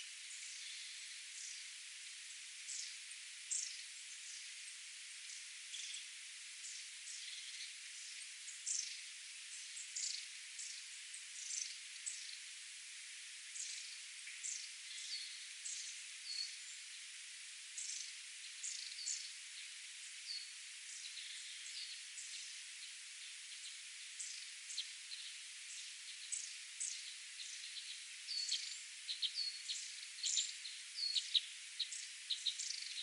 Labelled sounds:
Long-tailed Tit (Aegithalos caudatus)